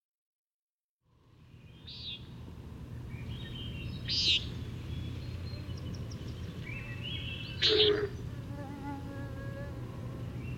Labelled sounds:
Common Nighthawk (Chordeiles minor)
- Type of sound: flight call, song, booming
- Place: Fraser-Fort George D (near Prince George), Fraser-Fort George, British Columbia, Canada
- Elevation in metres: 750
- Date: 2018-06-21 22:00